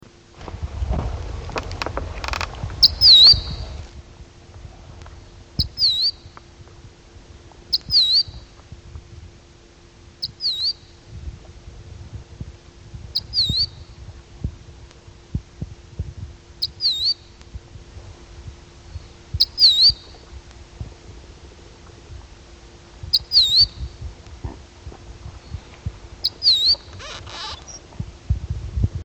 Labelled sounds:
Spot-tailed Nightjar (Hydropsalis maculicaudus)
- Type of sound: Song
- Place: Pampas del Heath, Madre de Dios, Peru
- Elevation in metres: 200
- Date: 2004-07-10 04:30